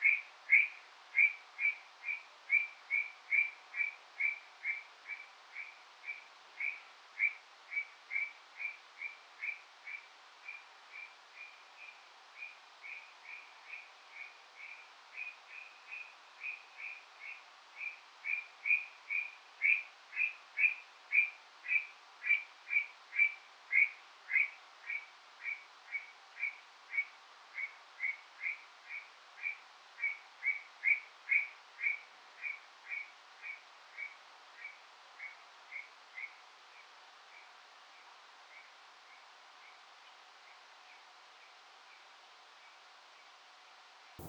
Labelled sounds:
Pied Avocet (Recurvirostra avosetta)